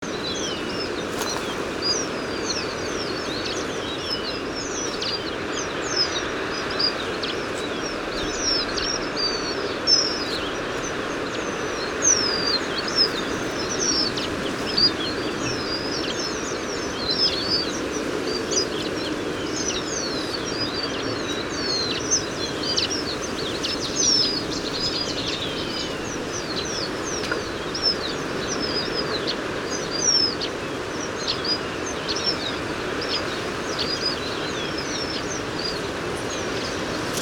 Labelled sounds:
Red Avadavat (Amandava amandava)
- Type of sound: call
- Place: Tierra de Trujillo (near Conquista de la Sierra), Cáceres, Extremadura, Spain
- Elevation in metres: 420
- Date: 2013-03-28 11:00